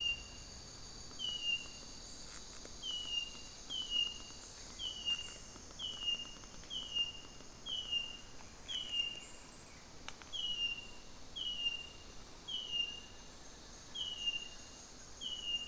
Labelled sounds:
Speckled Mourner (Laniocera rufescens)
- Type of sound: song
- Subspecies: rufescens
- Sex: male
- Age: adult
- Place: Limbo plot, Panama
- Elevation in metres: 100
- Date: 2023-05-29 10:22
- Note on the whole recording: The recording was not modified Habitat: Tropical humid forest Behavior: Male perched and singing for more than 30 minutes in the same spot at 7m above the ground and 9m from the researcher. The behavior of the individual was not affected by the presence of the researcher